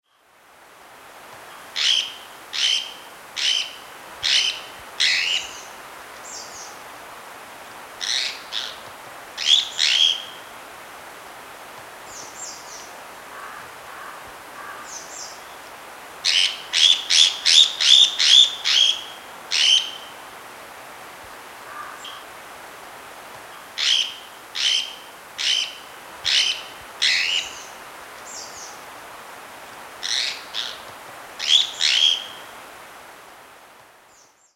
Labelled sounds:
Slaty-headed Parakeet (Psittacula himalayana)
- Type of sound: song
- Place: Donga Gali, Pakistan
- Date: 1996-06-30